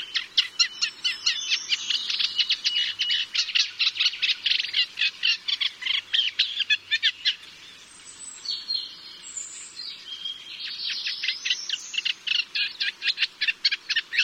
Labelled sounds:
African Reed Warbler (Acrocephalus baeticatus)
- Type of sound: song